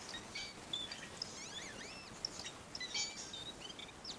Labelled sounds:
Blue Jay (Cyanocitta cristata)
- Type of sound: song
- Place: Richmond, Kentucky, United States
- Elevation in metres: 289
- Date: 2016-03-22 10:30
- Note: A solitary Blue Jay softly sang while in a conifer